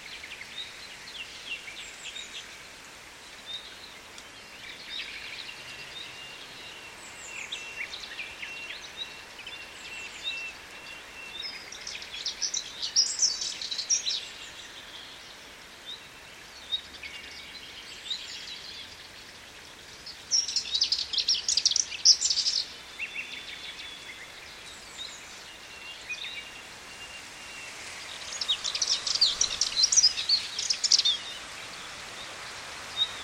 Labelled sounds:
Eastern Subalpine Warbler (Curruca cantillans)
- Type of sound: song